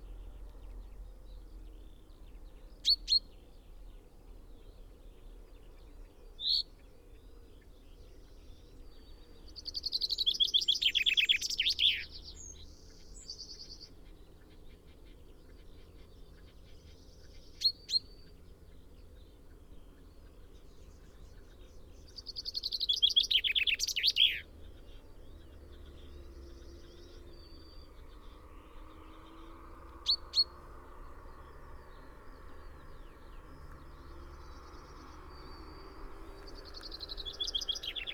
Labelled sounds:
Common Chaffinch (Fringilla coelebs)